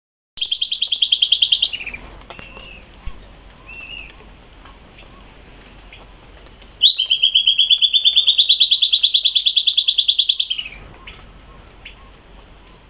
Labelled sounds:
Silvered Antbird (Sclateria naevia)
- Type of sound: song
- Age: adult
- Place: Picure, Barranco Minas, Guainía, Colombia
- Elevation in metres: 130
- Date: 2021-03-08 09:00